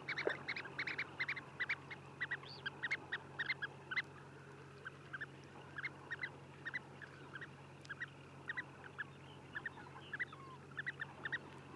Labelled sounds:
Red Phalarope (Phalaropus fulicarius)
- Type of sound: song